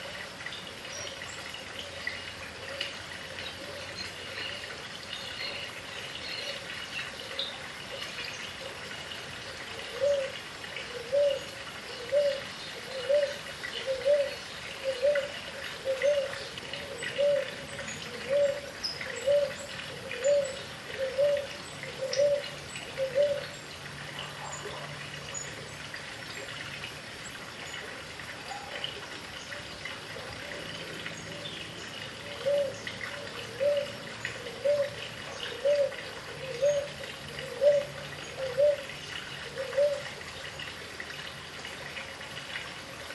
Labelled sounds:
Ruddy Ground Dove (Columbina talpacoti)
- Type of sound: song